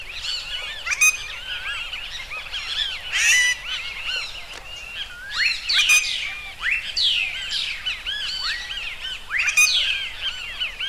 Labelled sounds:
Mexican Cacique (Cassiculus melanicterus)
- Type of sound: call
- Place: Puerto Arista, Chiapas, Mexico
- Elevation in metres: 0
- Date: 2001-03-17 06:30
- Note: ID certainty 100%. (Archiv. tape 123 side B track 11 seq. A)